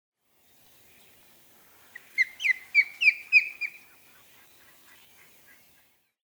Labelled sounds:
Western Osprey (Pandion haliaetus)
- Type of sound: flight call
- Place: Pine Flatwoods Trail, Merritt Island NWR, Brevard County, Florida, United States
- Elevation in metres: 0
- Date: 2014-02-26 09:46
- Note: called as it tookoff from nest